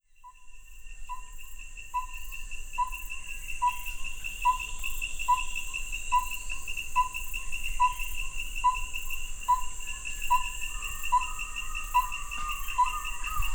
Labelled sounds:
Red-rumped Tinkerbird (Pogoniulus atroflavus)
- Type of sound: song
- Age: adult
- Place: Ankasa Game Reserve, Ghana
- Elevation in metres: 80
- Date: 2023-08-09 11:00
- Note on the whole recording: Bird responding to playback and coming very low into trackside vegetation. Same individual as featured in XC842832